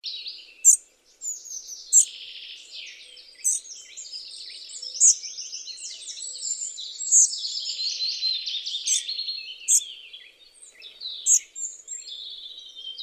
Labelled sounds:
Spotted Flycatcher (Muscicapa striata)
- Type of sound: call
- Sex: male
- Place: Klesiv, Sarnens'kyi district, Rivnens'ka oblast, Ukraine
- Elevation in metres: 150
- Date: 2015-05-03 9:00